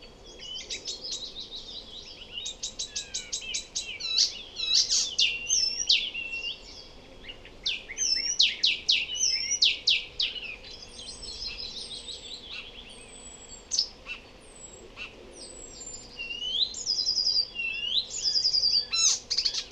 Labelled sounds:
Icterine Warbler (Hippolais icterina)
- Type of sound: song